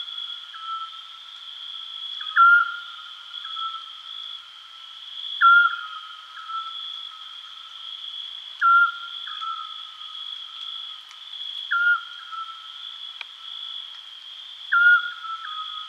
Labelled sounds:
Eurasian Scops Owl (Otus scops)
- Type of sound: song